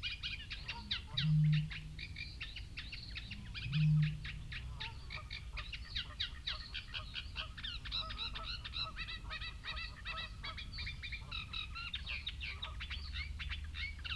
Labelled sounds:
Eurasian Bittern (Botaurus stellaris)
- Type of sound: song